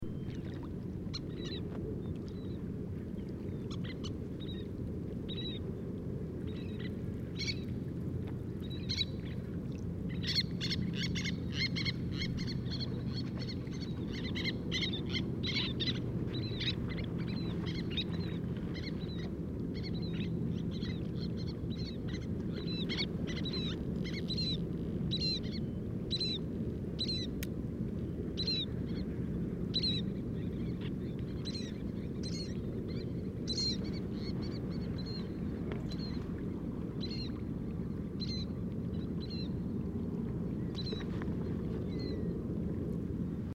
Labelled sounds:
Saunders's Tern (Sternula saundersi)
- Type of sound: flight call
- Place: Jazan-shoreline south of Heritage Village, Saudi Arabia
- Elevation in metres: 0
- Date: 2022-08-20 09:30